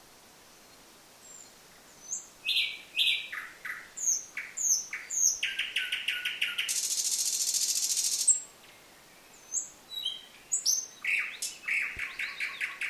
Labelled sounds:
Thrush Nightingale (Luscinia luscinia)
- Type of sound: song
- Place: Lublin, Lublin County, Lublin Voivodeship, Poland
- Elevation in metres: 190
- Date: 2014-05-03 05:30
- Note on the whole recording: usual song